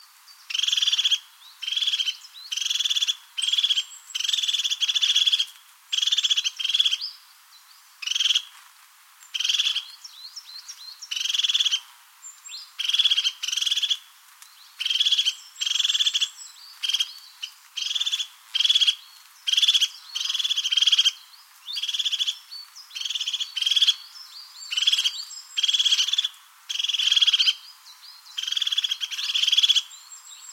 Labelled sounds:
European Crested Tit (Lophophanes cristatus)
- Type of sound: call
- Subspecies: mitratus
- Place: Le Chenit, Jura-Nord vaudois District, Vaud, Switzerland
- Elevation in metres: 1400
- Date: 2014-09-05 10:00